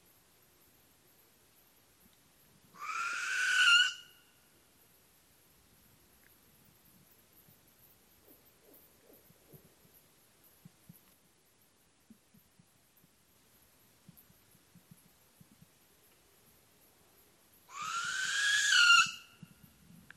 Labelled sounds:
Rufous-legged Owl (Strix rufipes)
- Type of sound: begging call
- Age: juvenile
- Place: PN La Campana, Chile
- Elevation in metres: 500
- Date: 2015-04-25 21:00
- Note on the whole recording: Fully fledged juvenile